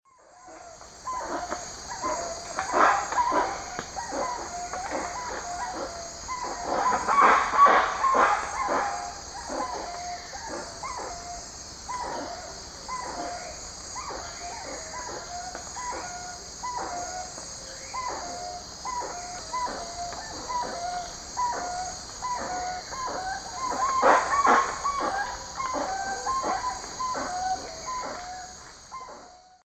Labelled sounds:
Spix's Guan (Penelope jacquacu)
- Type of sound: call, song
- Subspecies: jacquacu
- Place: Sucumbíos: 'La Selva Jungle Lodge', n bank Río Napo, Ecuador
- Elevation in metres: 220